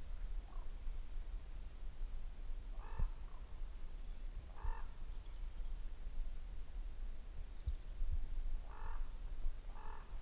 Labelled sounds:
Northern Raven (Corvus corax)
- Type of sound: call